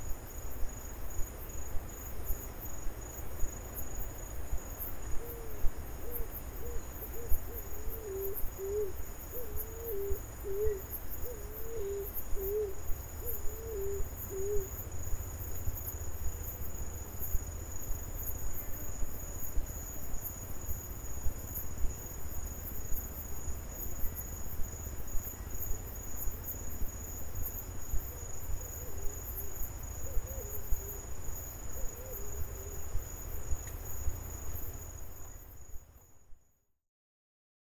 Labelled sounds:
Black-naped Fruit Dove (Ptilinopus melanospilus)